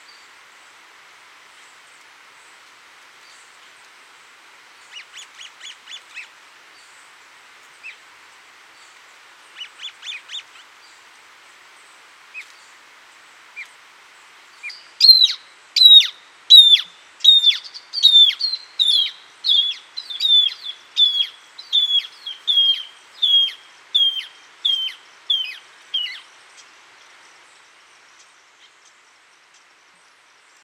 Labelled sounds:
Orange-eyed Thornbird (Phacellodomus erythrophthalmus)